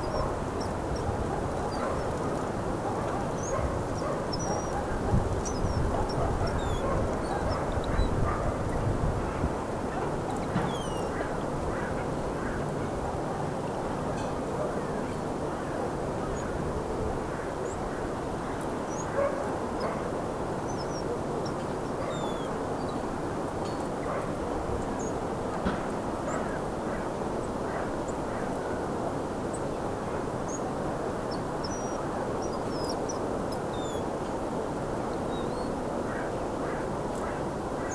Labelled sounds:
Hawfinch (Coccothraustes coccothraustes)
- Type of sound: quiet song
- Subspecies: coccothraustes
- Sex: male
- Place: Cheboksary, gorod Cheboksary, Chuvashskaya Respublika, Russian Federation
- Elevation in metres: 70
- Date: 2015-03-03 16:30